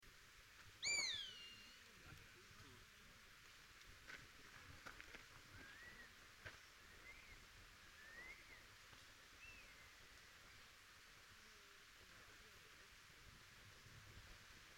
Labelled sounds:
Grey Hawk (Buteo plagiatus)
- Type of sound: call
- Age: adult
- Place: Canal Principal, Juchitán de Zaragoza, Oaxaca, Mexico
- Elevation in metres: 70
- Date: 2021-12-18 11:00